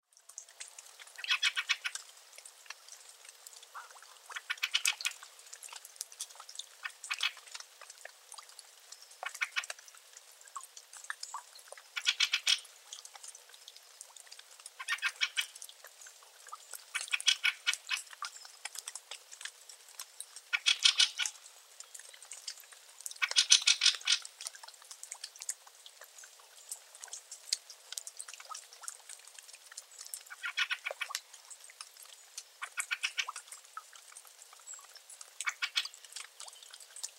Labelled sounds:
Fieldfare (Turdus pilaris)
- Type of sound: call
- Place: Lümanda vald, Saaremaa, Estonia
- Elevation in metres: 0
- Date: 2017-10-06 08:42
- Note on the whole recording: In the rain. Recorded from webcam Beaver (Kobras), Lümanda vald, Saaremaa, Estonia